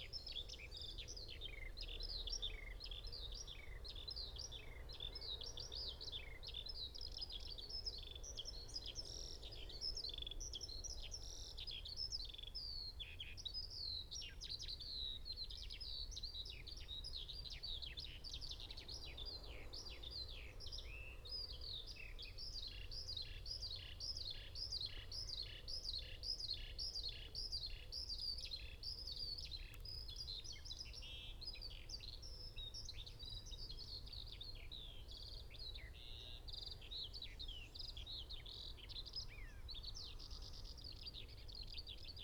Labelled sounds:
Eurasian Skylark (Alauda arvensis)
- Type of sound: song